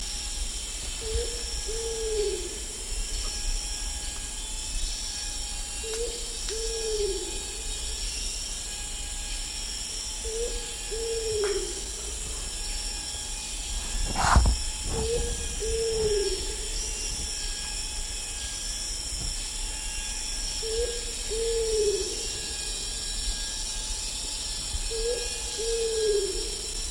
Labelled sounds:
Bornean Ground Cuckoo (Carpococcyx radiceus)
- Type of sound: song
- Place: Sungai Wain Protection Forest, East Kalimantan, Borneo, Indonesia
- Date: 2001-12-24
- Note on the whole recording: Previously published on AVoCet as AV4923. Certainty: 100%. ID determined by: not seen; distinctive. Response to playback. GPS: xeno-canto